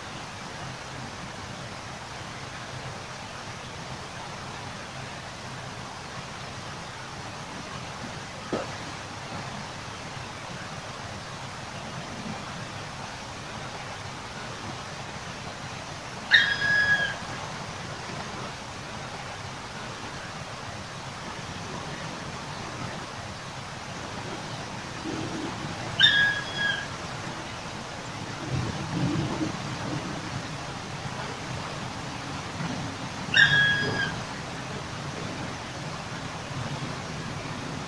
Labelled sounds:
Black Woodpecker (Dryocopus martius)